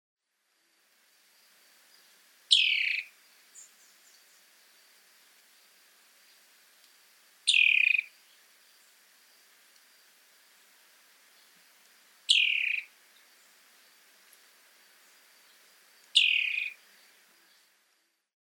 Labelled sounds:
Spot-backed Antshrike (Hypoedaleus guttatus)
- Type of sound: call
- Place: Yacutinga Lodge, Andresito, Misiones, Argentina